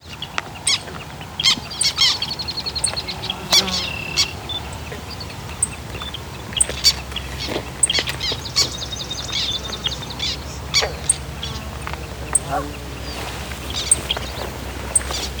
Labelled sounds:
Black Tern (Chlidonias niger)
- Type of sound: flight call
- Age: adult
- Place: George W. Meade SWA, Marathon County, Wisconsin, United States
- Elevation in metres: 340
- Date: 2023-06-22 8:34
- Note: Terns flying from feeding ground on small fish to nest area. The trail was right between these two locations